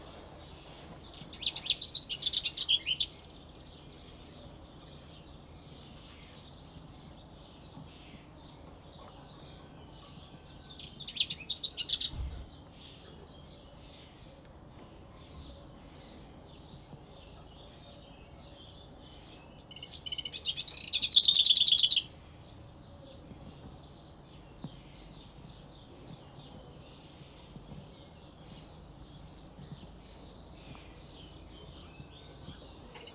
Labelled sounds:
Lesser Whitethroat (Curruca curruca)
- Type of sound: song
- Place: Mykolaivs'kyi district, Lviv Oblast, Ukraine
- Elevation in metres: 260
- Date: 2023-05-20 07:00